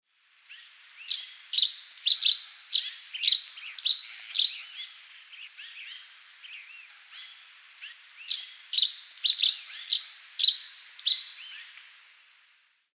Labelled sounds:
Patagonian Sierra Finch (Phrygilus patagonicus)
- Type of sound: song
- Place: PN Villarrica, IX Region, Chile
- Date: 2003-02-28